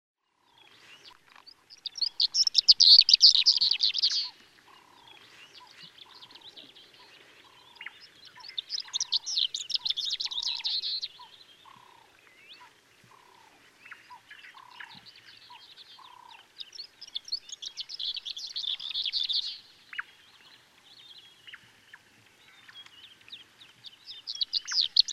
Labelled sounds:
Fawn-colored Lark (Calendulauda africanoides)
- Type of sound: song
- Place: Mahango Game reserve, Namibia
- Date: 2016-11-19 9:00